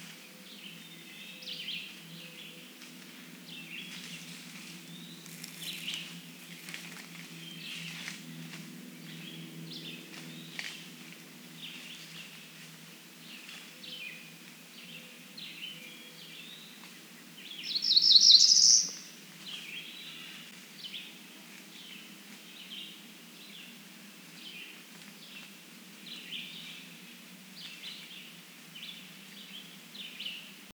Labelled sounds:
Cerulean Warbler (Setophaga cerulea)
- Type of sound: song